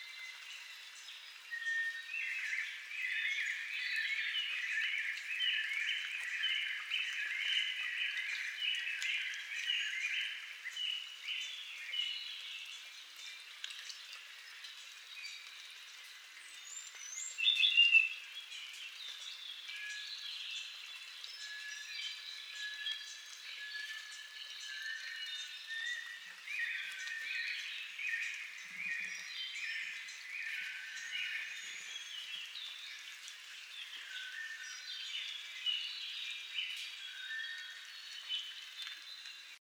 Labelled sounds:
Singing Quail (Dactylortyx thoracicus)
- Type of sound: song
- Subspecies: dolichonyx
- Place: Canada Honda, near El Triunfo, Chiapas, Mexico
- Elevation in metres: 1400
- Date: 2015-03-27 07:00
- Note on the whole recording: not seen; interval shortened at 1:28 by about two minutes; what twice seems to be a "song" of the introductory notes of the regular song; then (interval shortened, could be different bird) a couple of songs with multiple introductory notes followed by regular song